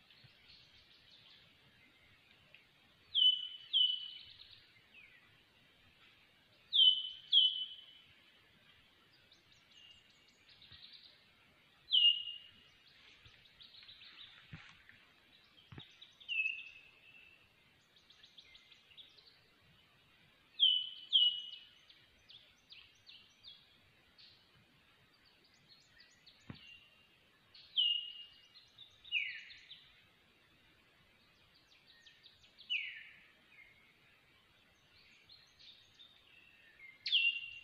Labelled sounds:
Waller's Starling (Onychognathus walleri)
- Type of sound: call